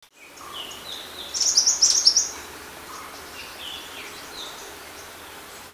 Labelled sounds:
Bar-winged Flycatcher-shrike (Hemipus picatus)
- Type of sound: call
- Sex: male
- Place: Idukki (near Pallivasal), Kerala, India
- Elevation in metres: 1600
- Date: 2006-02-13 09:00